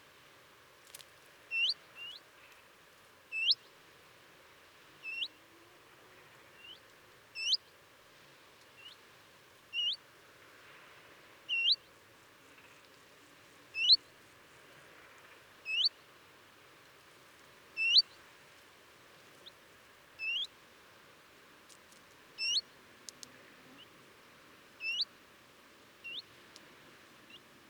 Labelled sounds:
Willow Warbler (Phylloscopus trochilus)
- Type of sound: call
- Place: Hyllekrog, Denmark
- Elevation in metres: 0
- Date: 2010-08-17 17:20